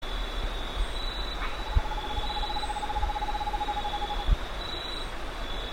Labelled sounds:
Foothill Screech Owl (Megascops roraimae)
- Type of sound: song
- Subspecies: roraimae
- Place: Acampamento base do Monte Roraima, Venezuela
- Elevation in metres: 1950
- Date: 2015-10-30 19:00